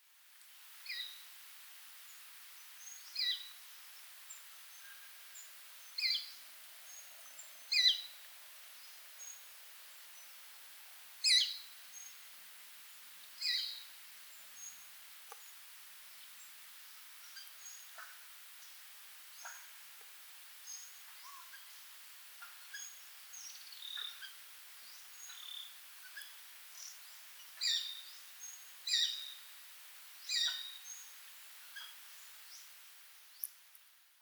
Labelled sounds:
Shikra (Accipiter badius)
- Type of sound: call
- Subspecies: poliopsis
- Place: Vang Nam Phueng, Vientiane Prefecture, Laos
- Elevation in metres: 220
- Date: 2022-12-23 08:00